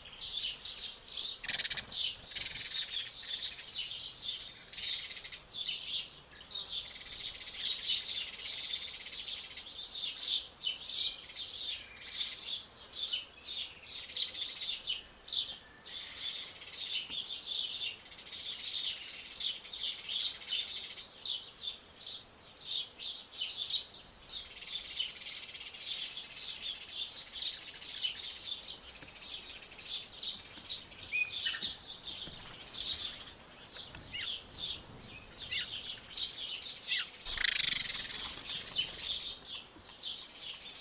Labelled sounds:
House Sparrow (Passer domesticus)